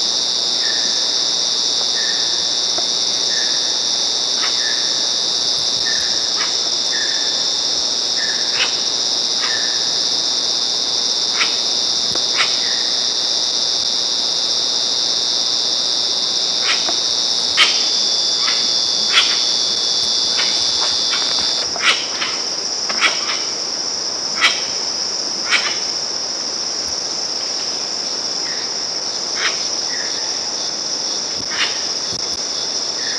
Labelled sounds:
Grey-winged Trumpeter (Psophia crepitans)
- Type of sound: call